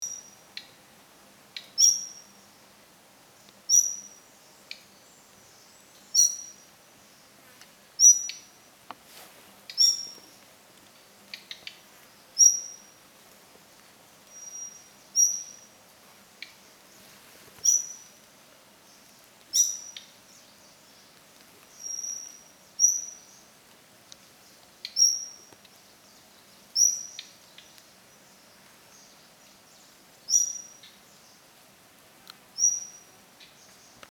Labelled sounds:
Indian Blue Robin (Larvivora brunnea)
- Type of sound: call
- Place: Cotigao Wildlife Sanctuary, South Goa, Goa, India
- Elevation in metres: 550
- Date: 2016-12-22 10:30